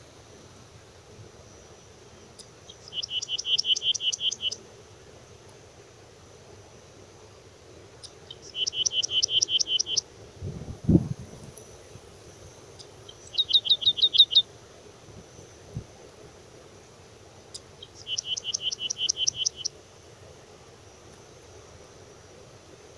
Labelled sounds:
Grass Wren (Cistothorus platensis)
- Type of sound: song
- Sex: male
- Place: Marismas dos Molhes da Barra, Rio Grande, Rio Grande do Sul, Brazil
- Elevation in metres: 0
- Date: 2018-10-28 16:12